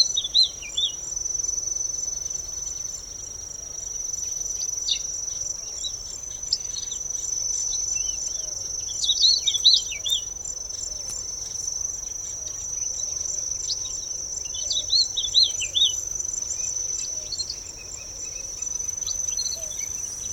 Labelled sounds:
Northern Crombec (Sylvietta brachyura)